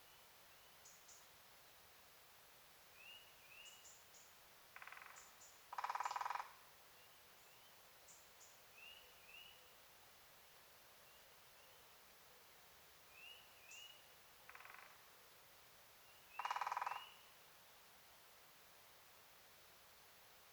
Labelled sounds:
Great Spotted Woodpecker (Dendrocopos major)